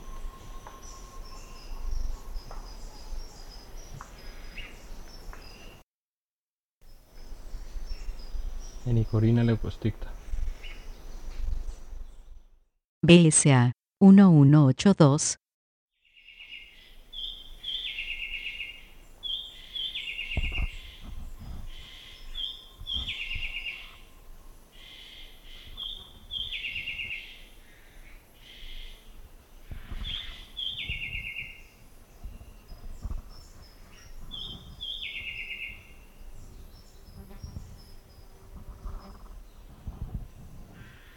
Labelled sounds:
White-breasted Wood Wren (Henicorhina leucosticta)
- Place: Territorio Kofán, Cuenca alta de los ríos Rumiyaco y Ranchería-Maloca Taita Querubín, Colombia
- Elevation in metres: 1020
- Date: 1998-09-25